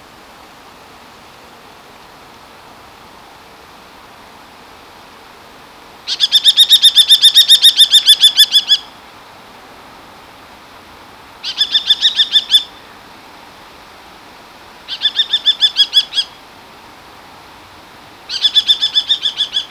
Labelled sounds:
Common Kestrel (Falco tinnunculus)
- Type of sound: call